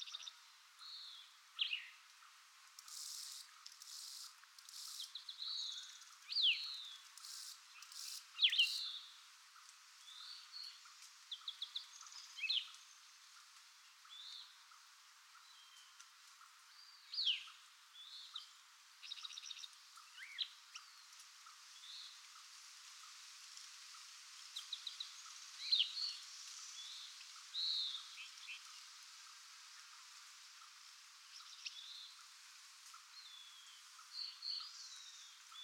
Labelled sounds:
Plumbeous Vireo (Vireo plumbeus)
- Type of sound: call